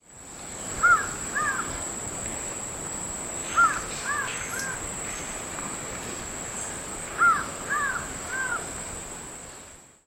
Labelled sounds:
Northern Slaty Antshrike (Thamnophilus punctatus)
- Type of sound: call
- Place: Rio Grande forest reserve, Bolívar, Venezuela
- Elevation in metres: 160
- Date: 2015-02-05 13:30